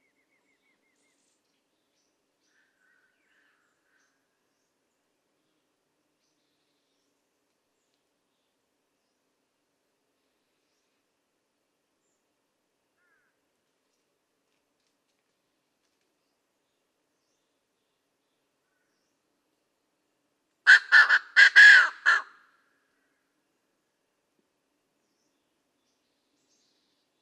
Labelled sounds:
Koklass Pheasant (Pucrasia macrolopha)
- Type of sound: call